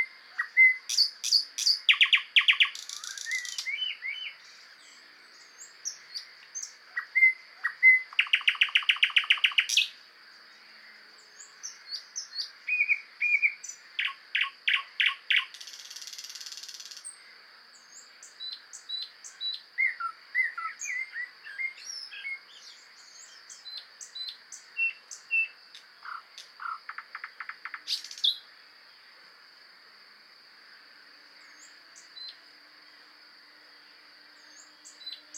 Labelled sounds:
Thrush Nightingale (Luscinia luscinia)
- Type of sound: song